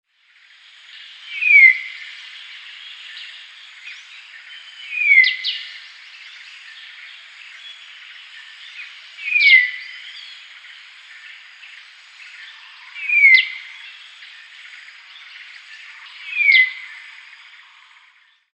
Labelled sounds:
Dark-throated Oriole (Oriolus xanthonotus)
- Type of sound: call, song
- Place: Bala, Thailand
- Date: 2003-07-26